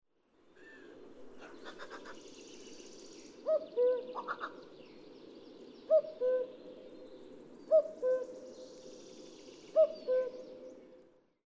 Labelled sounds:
Common Cuckoo (Cuculus canorus)
- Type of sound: call, song
- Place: Nietupa Kolonia, Podlaskie Voivodeship, Poland
- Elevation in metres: 150
- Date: 2016-05-08 09:30